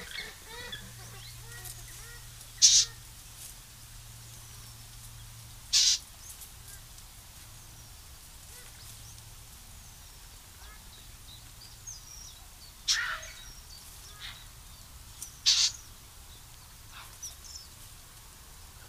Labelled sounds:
African Reed Warbler (Acrocephalus baeticatus)